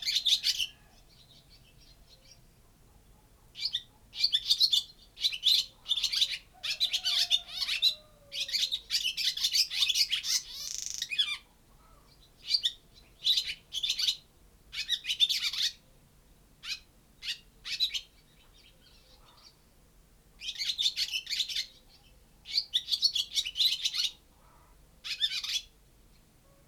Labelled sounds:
Barn Swallow (Hirundo rustica)
- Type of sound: song